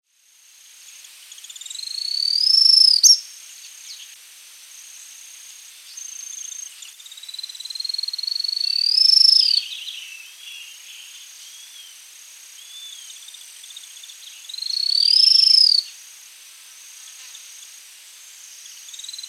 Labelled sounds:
Plain Inezia (Inezia inornata)
- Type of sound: song
- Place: Ciudad de Formosa, Formosa, Argentina
- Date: 2004-09-21